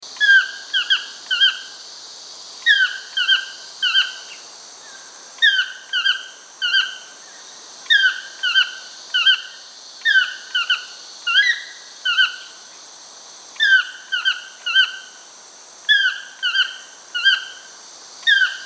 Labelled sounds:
Yellow-throated Toucan (Ramphastos ambiguus)
- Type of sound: song
- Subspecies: swainsonii
- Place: Buenaventura NR, El Oro, Ecuador
- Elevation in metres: 500
- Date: 2018-03-25